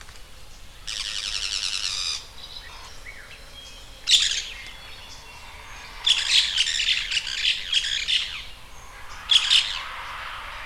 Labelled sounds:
Boat-billed Flycatcher (Megarynchus pitangua)
- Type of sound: call
- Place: La Maria, Colima, Mexico
- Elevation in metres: 1200
- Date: 2002-03-27 09:30
- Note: ID certainty 100%. (Archiv. tape 142 side B track 29 seq. A)